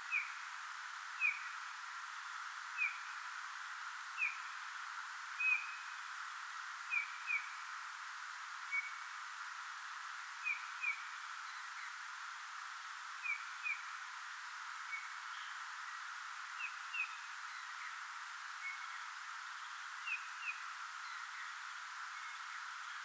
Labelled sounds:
Eurasian Bullfinch (Pyrrhula pyrrhula)